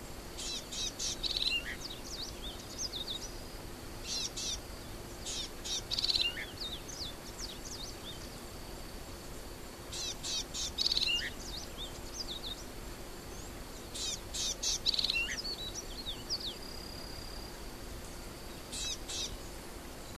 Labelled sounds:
Rattling Cisticola (Cisticola chiniana)
- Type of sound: song